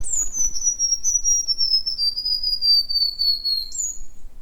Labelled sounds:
White-rimmed Warbler (Myiothlypis leucoblephara)
- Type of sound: call, song
- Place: Sao Francisco de Paula National Forest, Brazil
- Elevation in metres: 900
- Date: 2015-05-26 07:00